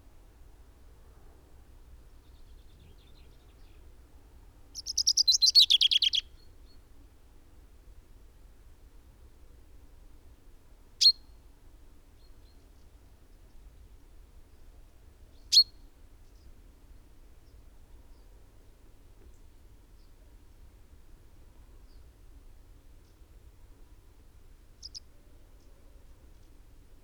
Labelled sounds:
Common Chaffinch (Fringilla coelebs)